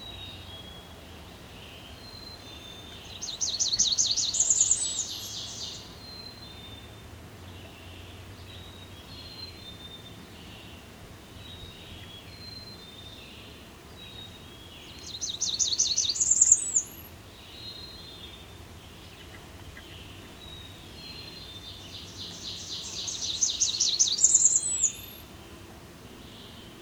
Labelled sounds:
Blackburnian Warbler (Setophaga fusca)
- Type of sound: song